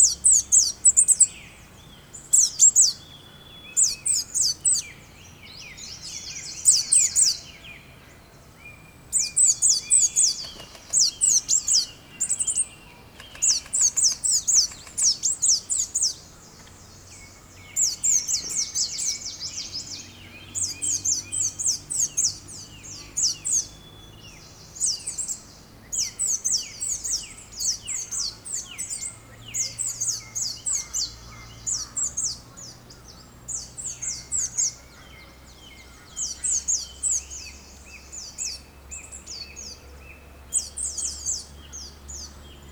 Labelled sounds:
Coal Tit (Periparus ater)
- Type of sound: call